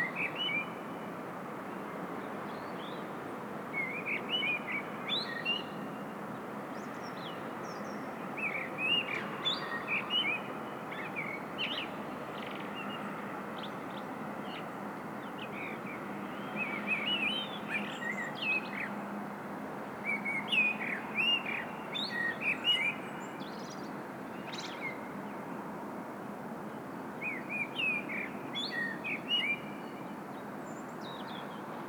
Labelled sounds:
Common Blackbird (Turdus merula)